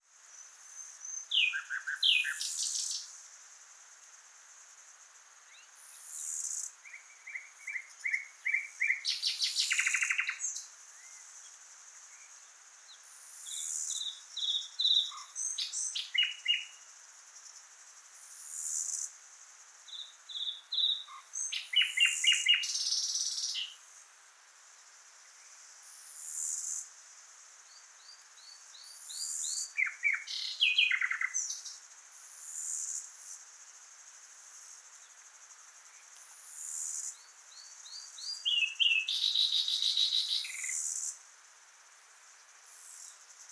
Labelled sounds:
Common Nightingale (Luscinia megarhynchos)
- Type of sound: song
- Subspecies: golzii
- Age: adult
- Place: Miron Camp, Dashmandy, Балҷувон, Вилояти Хатлон, Tajikistan
- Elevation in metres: 2400
- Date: 2022-06-14 08:00